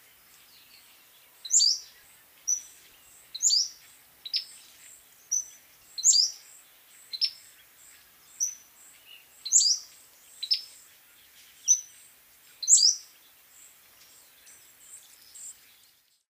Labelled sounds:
Pacific-slope Flycatcher (Empidonax difficilis)
- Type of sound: song